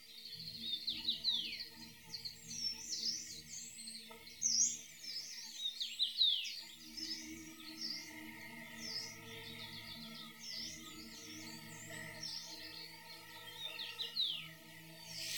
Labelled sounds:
Common Rosefinch (Carpodacus erythrinus)
- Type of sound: song
- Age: adult
- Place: 千灵山, Beijing, China
- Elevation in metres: 100
- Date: 2022-05-02 07:05